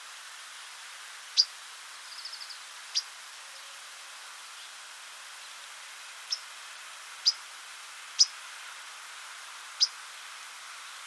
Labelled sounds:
European Pied Flycatcher (Ficedula hypoleuca)
- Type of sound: call
- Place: Nuzêdo, Vila Pouca de Aguiar, Vila Real, Portugal
- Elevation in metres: 700
- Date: 2017-09-11 10:00